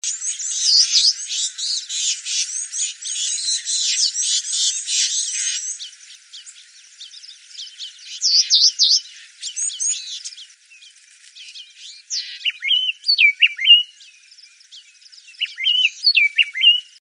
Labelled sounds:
White-shouldered Black Tit (Melaniparus guineensis)
- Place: Bugungu Airstrip, Murchinson Falls National Park, Uganda
- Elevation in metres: 800
- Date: 2011-07-06 17:24
- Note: Foraging contact call then song